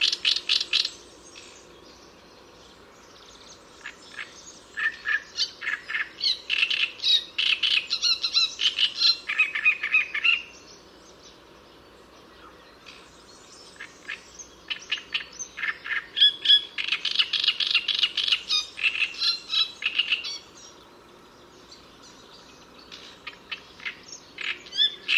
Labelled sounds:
Great Reed Warbler (Acrocephalus arundinaceus)
- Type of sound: song